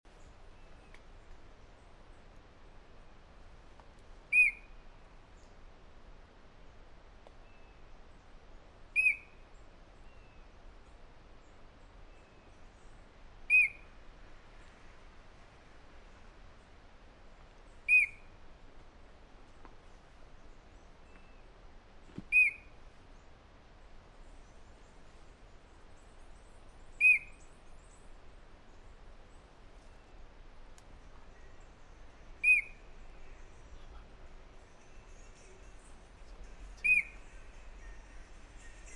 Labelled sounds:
Oxapampa Antpitta (Grallaria centralis)
- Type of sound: call
- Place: Satipo, Satipo, Junín, Peru
- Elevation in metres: 1100
- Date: 2016-08-03 11:30
- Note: Same individual as in XC350362, XC350363 and XC350364